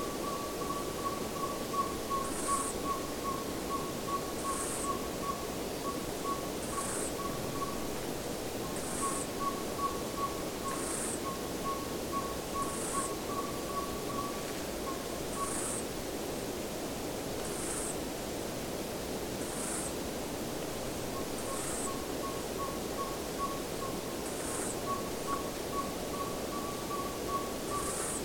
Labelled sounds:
Northern Saw-whet Owl (Aegolius acadicus)